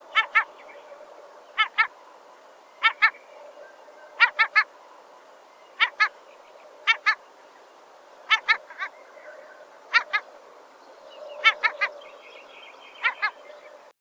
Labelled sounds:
Yellow-legged Gull (Larus michahellis)
- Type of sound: flight call
- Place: La Voltina, Grosseto, Italy
- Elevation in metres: 0
- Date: 2008-04-23 06:00